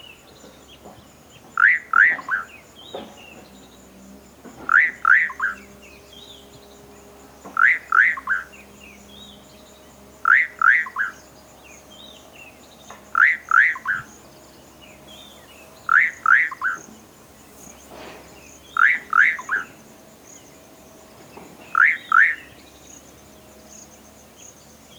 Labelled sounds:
Slate-colored Boubou (Laniarius funebris)
- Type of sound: call, song
- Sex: female, male
- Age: adult
- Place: Gwassi South (near Magunga), Gwassi, Homa Bay County, Kenya
- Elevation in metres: 1200
- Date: 2023-06-02 07:00